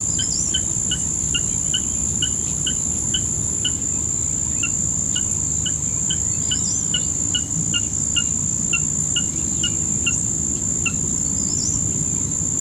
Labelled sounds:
Paint-billed Crake (Neocrex erythrops)
- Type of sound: call
- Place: Corredores, Villa Neily--Calle La Papayera, Costa Rica
- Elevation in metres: 20
- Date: 2017-09-14 07:30
- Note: Played back to lure bird in, it responded with calls and booming calls (which I failed to record)